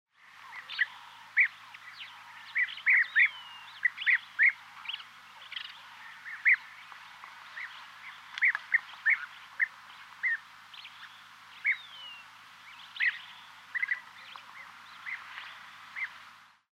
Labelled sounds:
European Bee-eater (Merops apiaster)